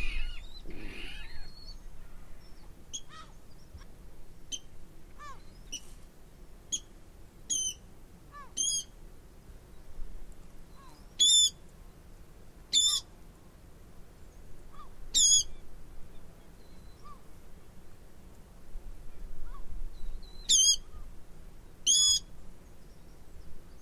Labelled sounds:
Water Rail (Rallus aquaticus)
- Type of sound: call